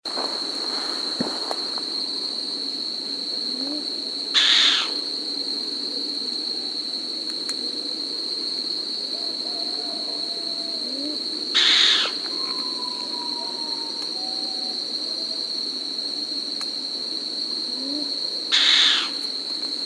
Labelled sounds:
Striped Owl (Asio clamator)
- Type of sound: call
- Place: Bosque del Pómac, Ferreñafe, Lambayeque, Peru
- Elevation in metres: 70
- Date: 2016-01-02 05:00